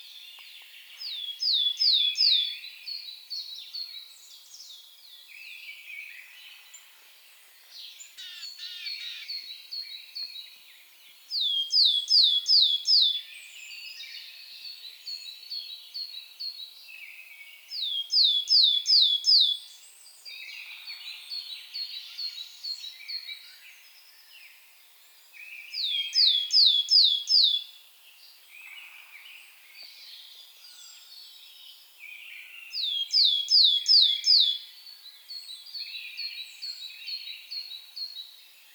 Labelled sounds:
Willow Tit (Poecile montanus)